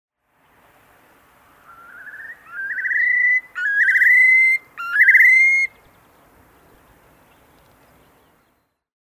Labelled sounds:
Hudsonian Whimbrel (Numenius hudsonicus)
- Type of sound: call
- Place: Tijuana Slough NWR, trail from south end of 5th street, Imperial Beach, California, United States
- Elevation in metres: 0
- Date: 2021-03-21 07:30
- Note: whistle